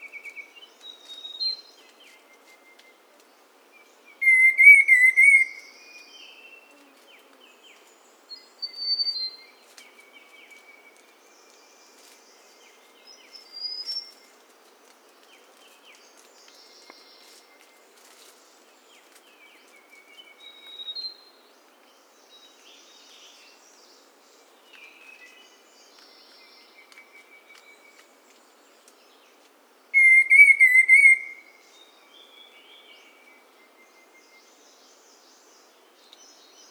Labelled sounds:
Cachar Wedge-billed Babbler (Stachyris roberti)
- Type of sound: song